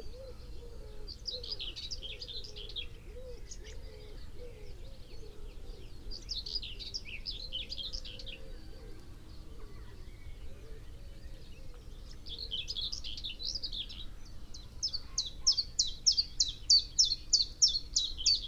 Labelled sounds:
Common Whitethroat (Curruca communis)
- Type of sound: song